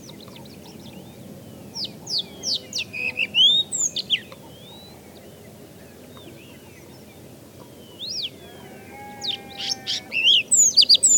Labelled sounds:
Sabota Lark (Calendulauda sabota)
- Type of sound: song